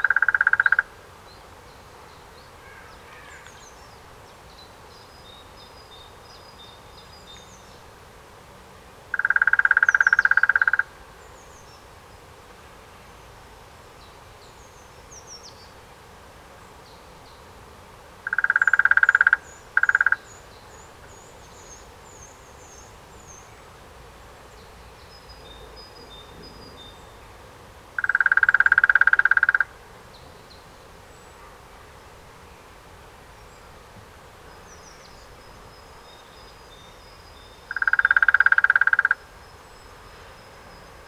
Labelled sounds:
Lesser Spotted Woodpecker (Dryobates minor)
- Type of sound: drumming